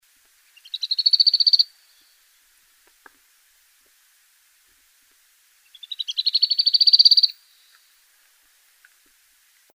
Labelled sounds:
Canyon Canastero (Asthenes pudibunda)
- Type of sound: song
- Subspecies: neglecta
- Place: Huaylas, Ancash Region, Peru
- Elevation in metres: 2800
- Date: 2011-01-12